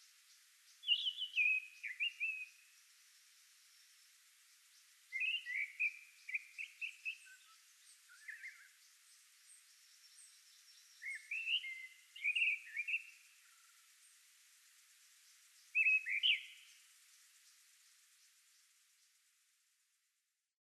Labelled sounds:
Chinese Thrush (Turdus mupinensis)
- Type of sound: song